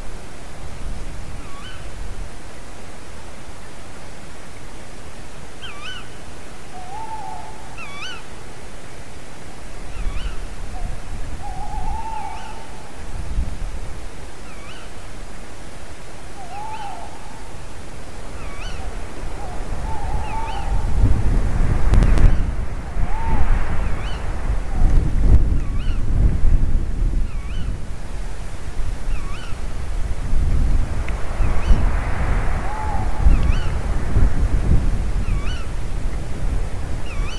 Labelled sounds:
Tawny Owl (Strix aluco)